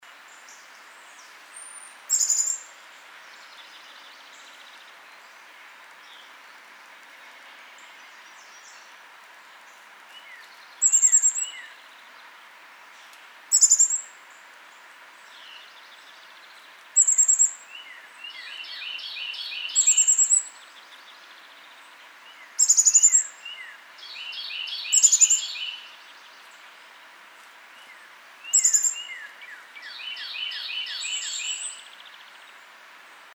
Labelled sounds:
Carolina Chickadee (Poecile carolinensis)
- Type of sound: alarm call
- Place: United States W Lancaster, Lancaster Co., Pennsylvania, United States
- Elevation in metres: 130
- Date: 2012-05-07 10:40